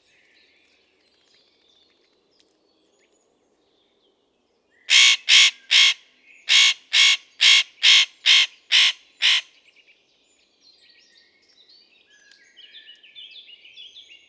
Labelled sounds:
Spotted Nutcracker (Nucifraga caryocatactes)
- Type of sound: call